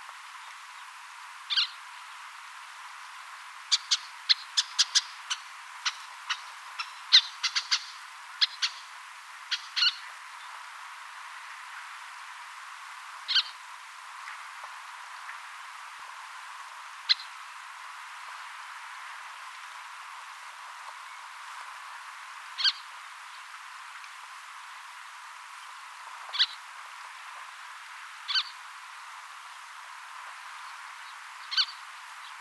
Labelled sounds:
Little Tern (Sternula albifrons)
- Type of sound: call